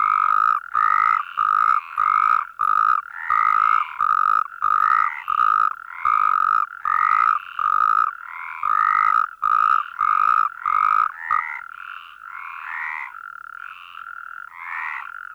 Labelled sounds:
Natterjack Toad (Epidalea calamita)
- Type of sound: advertisement call